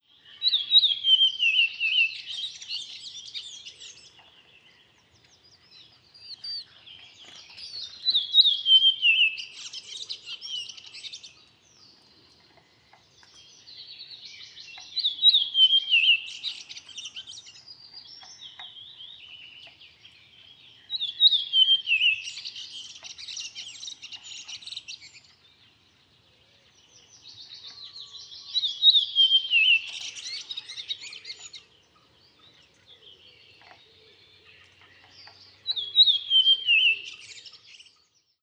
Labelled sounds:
Redwing (Turdus iliacus)
- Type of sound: song
- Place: RC-flygfältet, Vännäs Municipality, Västerbottens län, Sweden
- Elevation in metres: 80
- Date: 2022-05-29 07:00